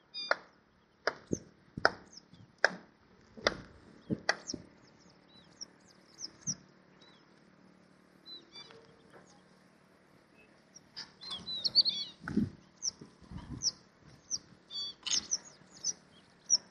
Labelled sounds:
River Tern (Sterna aurantia)
- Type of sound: call